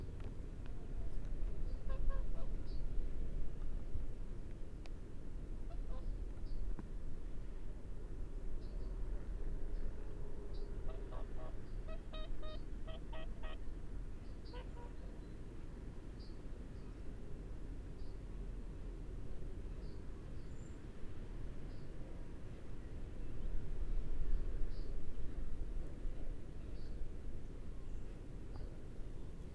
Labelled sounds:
Whooper Swan (Cygnus cygnus)
- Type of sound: call, flight call, wing beats
- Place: Ryedale District, (near Helperthorpe), North Yorkshire, England, United Kingdom
- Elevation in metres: 80
- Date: 2020-03-21 07:36